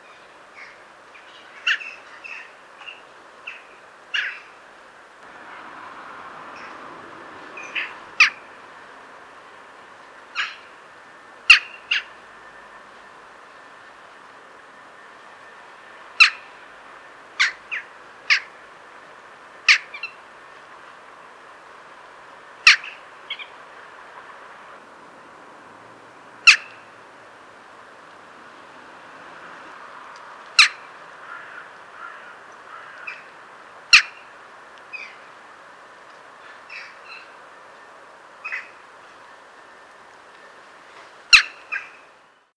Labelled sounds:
Western Jackdaw (Coloeus monedula)